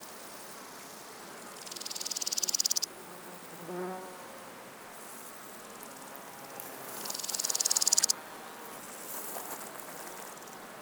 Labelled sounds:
Chorthippus apicalis
- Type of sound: calling song
- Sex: male
- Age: adult
- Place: (Extremadura - Cáceres);Garganta del Hospital, E of Navalvillar de Ibor, 2016-06-28 loc 2, Spain
- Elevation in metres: 1030
- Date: 2016-06-28 12:01